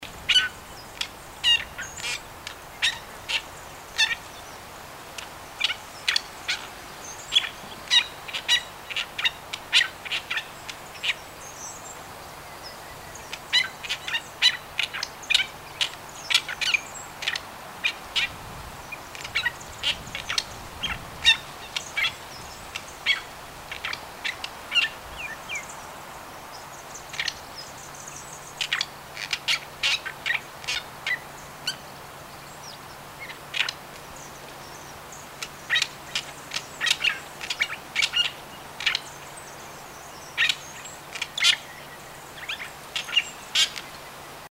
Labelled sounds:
Crested Drongo (Dicrurus forficatus)
- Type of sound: song
- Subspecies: forficatus
- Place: Parc Mosa, Ifaty, Toliara, Madagascar
- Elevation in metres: 20
- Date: 2013-11-13 08:30